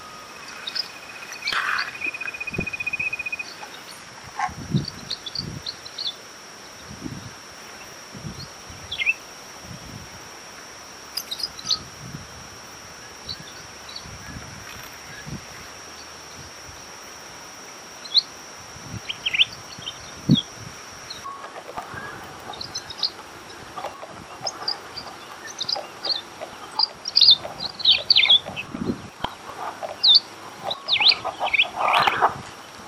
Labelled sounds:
Tawny-headed Swallow (Alopochelidon fucata)
- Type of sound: song
- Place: Cocalzinho de Goiás, Goiás, Parque Estadual dos Pirineus, Brazil
- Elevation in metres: 1300
- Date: 2019-07-22 7:32